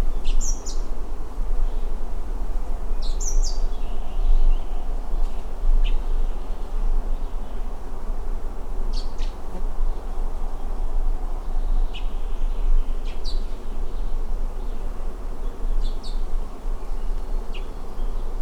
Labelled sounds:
Common Blackbird (Turdus merula)